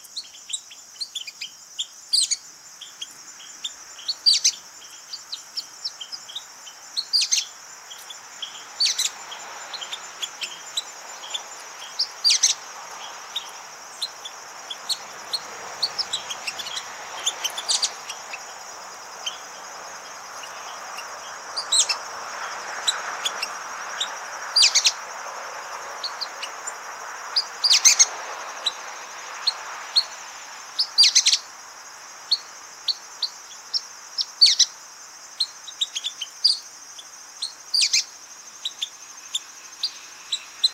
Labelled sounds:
Brown-headed Nuthatch (Sitta pusilla)